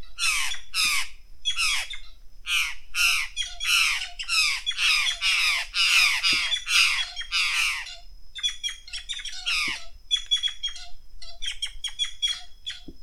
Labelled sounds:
Curl-crested Jay (Cyanocorax cristatellus)